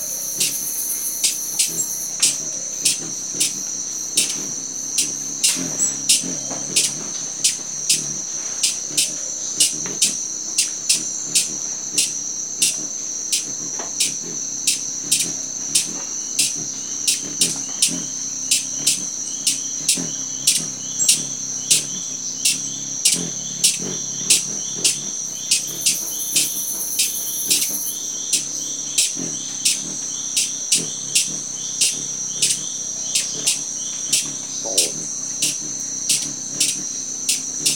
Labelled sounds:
Blue-fronted Lancebill (Doryfera johannae)
- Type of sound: call